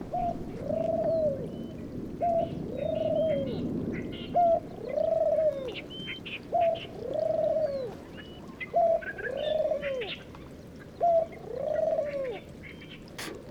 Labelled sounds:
African Collared Dove (Streptopelia roseogrisea)
- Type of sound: song
- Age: adult
- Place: Sabya, Jazan Province, Saudi Arabia
- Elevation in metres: 0
- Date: 2024-02-29 09:30